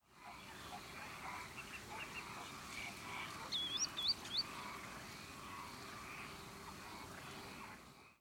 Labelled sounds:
Green Sandpiper (Tringa ochropus)
- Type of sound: flight call, nocturnal flight call
- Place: Villeneuve-lès-Maguelone, Hérault, Occitanie, France
- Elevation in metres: 0
- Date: 2020-06-11 00:30